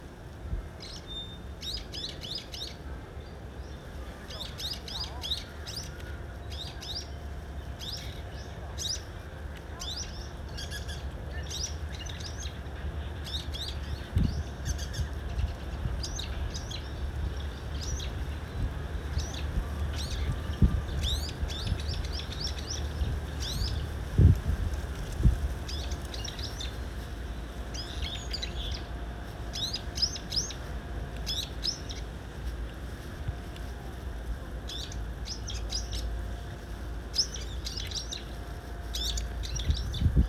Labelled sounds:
Brown-eared Bulbul (Hypsipetes amaurotis)
- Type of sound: call, song
- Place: Siping Botanical Garden, Siping, Jilin, China
- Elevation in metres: 200
- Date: 2023-04-08 08:30